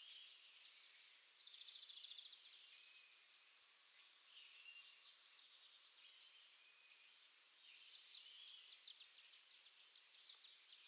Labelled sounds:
Brown Creeper (Certhia americana)